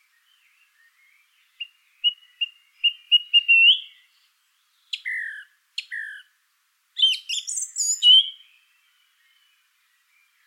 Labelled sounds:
Song Thrush (Turdus philomelos)
- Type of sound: song